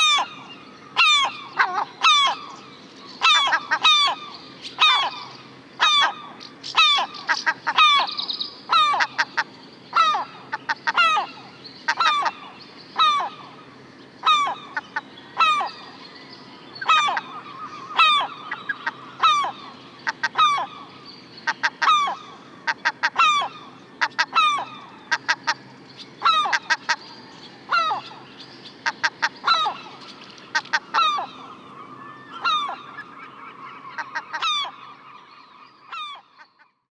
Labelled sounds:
European Herring Gull (Larus argentatus)
- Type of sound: alarm call